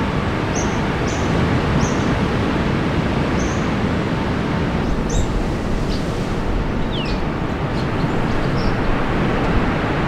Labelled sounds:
European Rock Pipit (Anthus petrosus)
- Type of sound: call